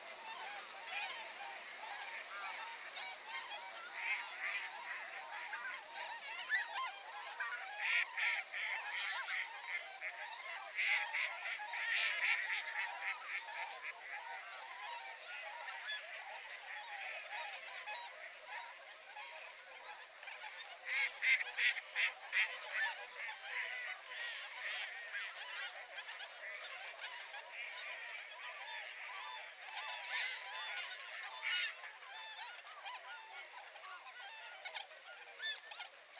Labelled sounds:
Tundra Swan (Cygnus columbianus)
- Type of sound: call
- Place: Dongtan Nature Reserve, Chongming Island, Shanghai, China
- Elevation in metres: 0
- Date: 2023-11-27 5:58